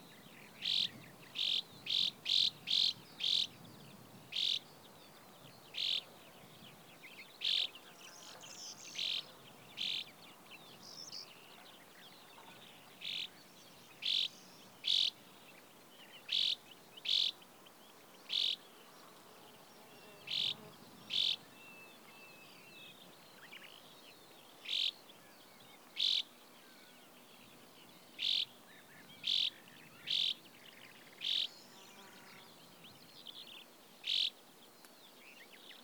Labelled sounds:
Corn Bunting (Emberiza calandra)
- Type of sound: alarm call